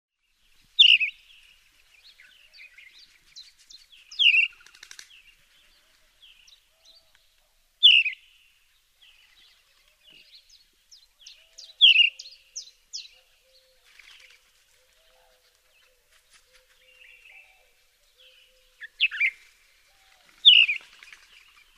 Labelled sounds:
Blackstart (Oenanthe melanura)
- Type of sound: song
- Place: Oman, Mudayy
- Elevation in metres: 550
- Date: 2023-01-24 7:00